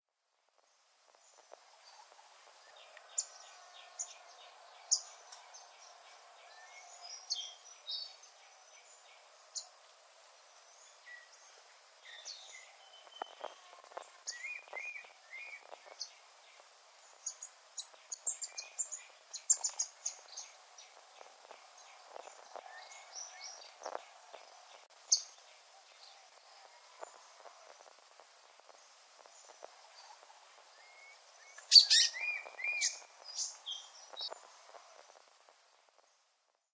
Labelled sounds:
Brown-throated Sunbird (Anthreptes malacensis)
- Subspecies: malacensis
- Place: Sekinchan, Selangor, Malaysia
- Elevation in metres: 10
- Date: 2023-03-04 16:30